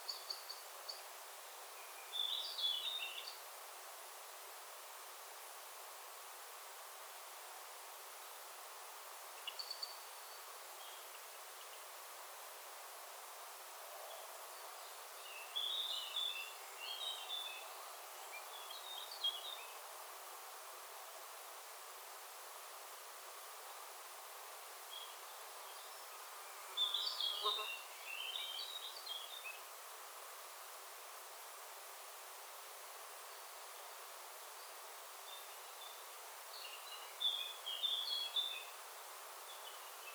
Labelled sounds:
Eurasian Blackcap (Sylvia atricapilla)
- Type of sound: nocturnal flight call, song
- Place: Bobingen / Schwettinger -in Bayern, Germany
- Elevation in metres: 516
- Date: 2018-07-11